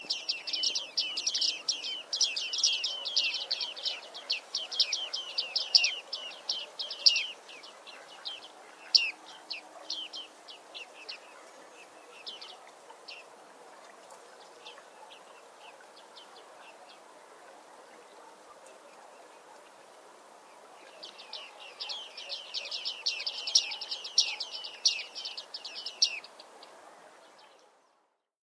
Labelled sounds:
Bearded Reedling (Panurus biarmicus)
- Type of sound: call
- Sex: female, male
- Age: adult, juvenile
- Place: Chablais de Cudrefin, VD, Switzerland
- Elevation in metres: 420
- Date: 2019-09-17 07:30